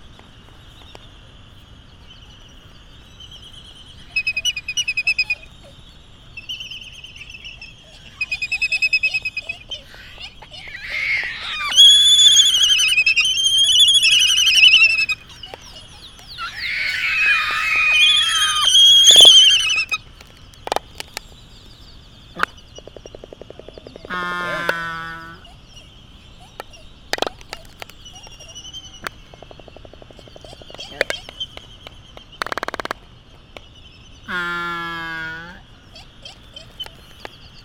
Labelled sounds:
Laysan Albatross (Phoebastria immutabilis)